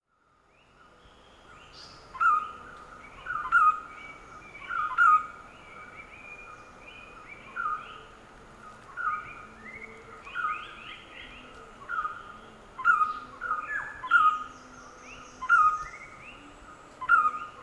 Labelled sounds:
Yellow-fronted Barbet (Psilopogon flavifrons)
- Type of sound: call
- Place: Kegalle, Sabaragamuwa Province, Sri Lanka
- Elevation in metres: 140
- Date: 2018-12-22 09:30